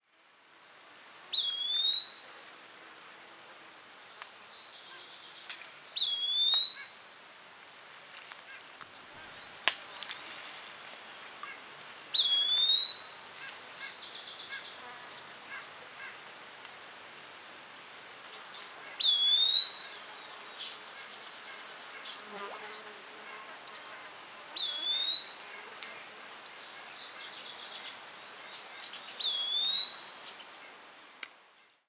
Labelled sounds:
Eastern Wood Pewee (Contopus virens)
- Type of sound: song
- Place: Sherburne NWR, Sherburne, Minnesota, United States
- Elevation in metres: 300
- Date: 2018-07-28 13:30